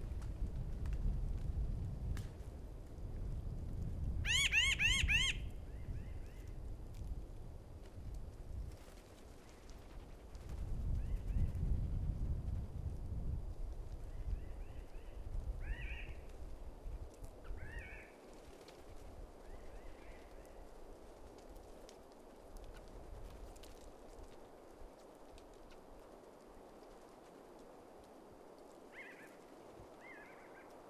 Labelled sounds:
Pinyon Jay (Gymnorhinus cyanocephalus)
- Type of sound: call